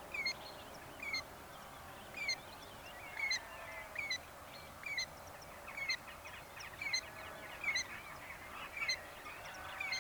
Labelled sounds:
Great Grey Shrike (Lanius excubitor)